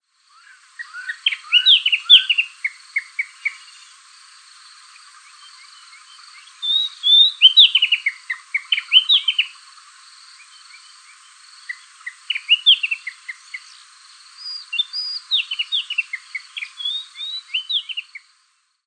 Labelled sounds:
Chestnut-vented Warbler (Curruca subcoerulea)
- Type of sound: call
- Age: adult
- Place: JB Marks Local Municipality, Southern DC, North West, South Africa
- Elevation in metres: 1400
- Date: 2020-11-14 15:00
- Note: Calling from low bush in grassland